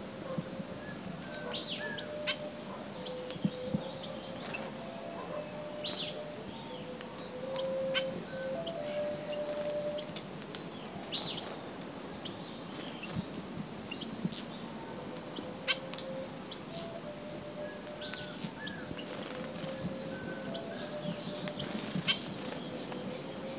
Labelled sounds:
Golden-rumped Euphonia (Chlorophonia cyanocephala)
- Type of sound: call